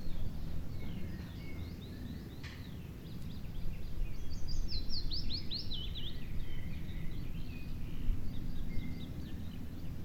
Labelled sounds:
Willow Warbler (Phylloscopus trochilus)
- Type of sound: song